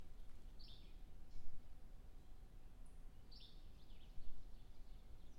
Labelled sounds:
Yellow-bellied Flycatcher (Empidonax flaviventris)
- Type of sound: song
- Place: Kunkletown, Monroe, Pennsylvania, United States
- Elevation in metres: 250
- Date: 2014-05-23 09:23